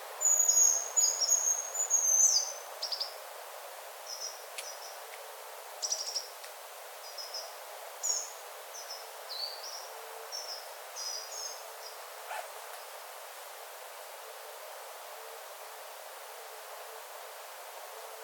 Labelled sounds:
Hazel Grouse (Tetrastes bonasia)
- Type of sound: song
- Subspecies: styriacus
- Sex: male
- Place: Le Chenit, Jura-Nord vaudois District, Vaud, Switzerland
- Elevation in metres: 1300
- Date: 2022-09-23 09:30